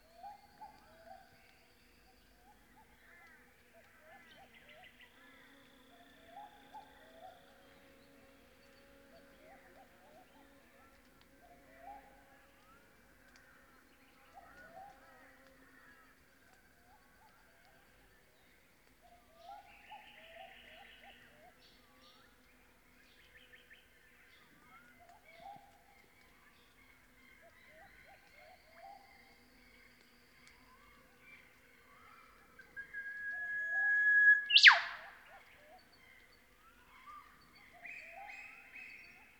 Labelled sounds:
Eastern Whipbird (Psophodes olivaceus)
- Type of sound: song